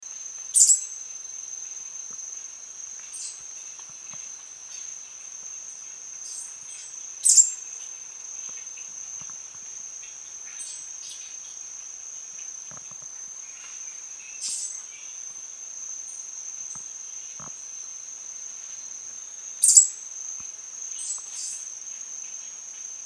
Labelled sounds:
Pirre Warbler (Basileuterus ignotus)
- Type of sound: call
- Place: Cerro Pirre (ridge), Panama
- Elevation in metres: 1100
- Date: 2016-12-14